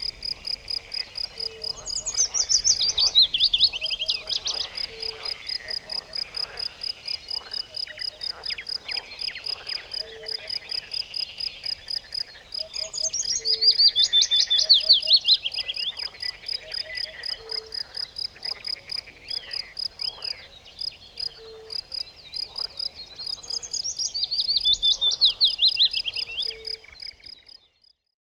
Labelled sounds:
Willow Warbler (Phylloscopus trochilus)
- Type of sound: song